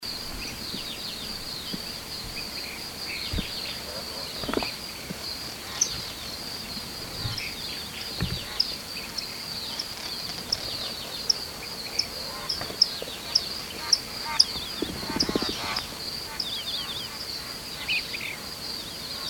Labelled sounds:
Scissor-tailed Nightjar (Hydropsalis torquata)
- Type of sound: call, song, nasal call, wingrattle
- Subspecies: furcifer
- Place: La Rioja: RP 25 (3), Argentina
- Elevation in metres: 331
- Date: 2019-11-01 05:46